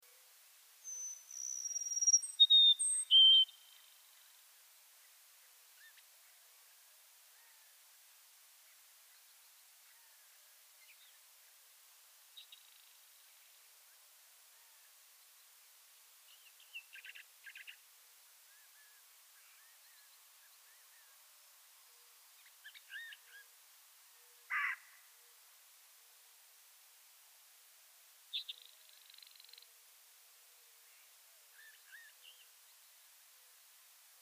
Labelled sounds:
Cassin's Sparrow (Peucaea cassinii)
- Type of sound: song
- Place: Whitewater Draw WA, near McNeal, Cochise Co, Arizona, United States
- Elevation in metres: 1200
- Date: 2020-04-01 06:06